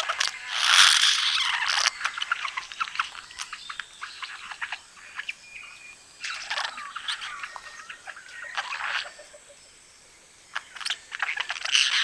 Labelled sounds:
Regent Bowerbird (Sericulus chrysocephalus)
- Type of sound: song